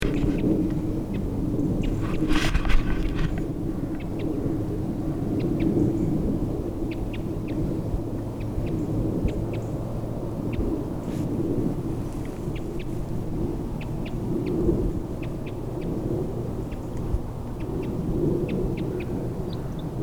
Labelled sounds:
Parrot Crossbill (Loxia pytyopsittacus)
- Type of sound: call, song
- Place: East Lindsey District (near Apley), Lincolnshire, England, United Kingdom
- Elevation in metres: 20
- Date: 2013-12-17 09:30